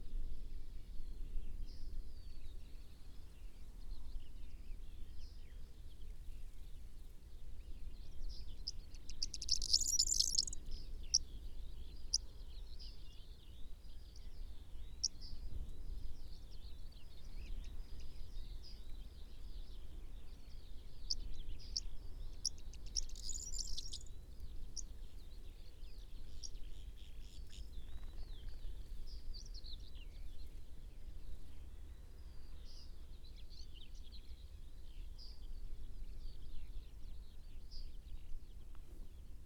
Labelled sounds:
Corn Bunting (Emberiza calandra)
- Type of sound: song